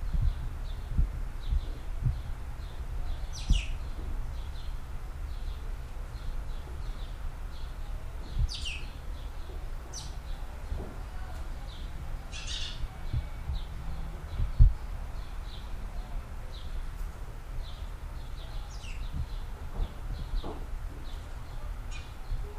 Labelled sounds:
House Sparrow (Passer domesticus)
- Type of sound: call